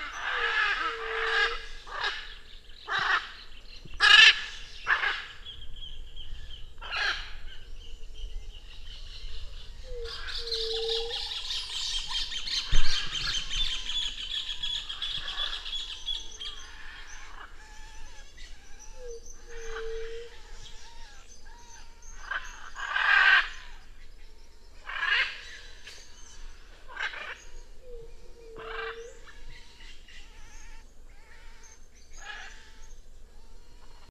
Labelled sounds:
Blue-and-yellow Macaw (Ara ararauna)
- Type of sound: call